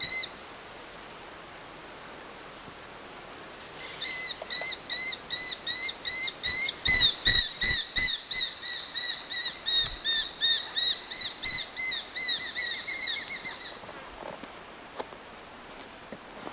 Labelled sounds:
Bat Falcon (Falco rufigularis)
- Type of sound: call